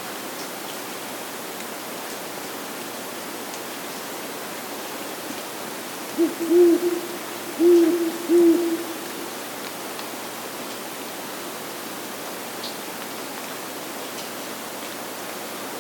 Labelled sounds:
Great Horned Owl (Bubo virginianus)